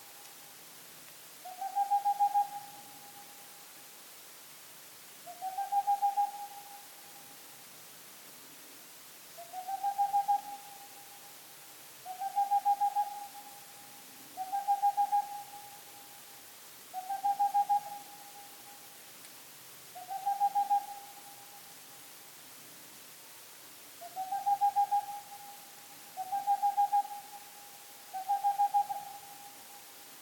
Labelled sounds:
Boreal Owl (Aegolius funereus)
- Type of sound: song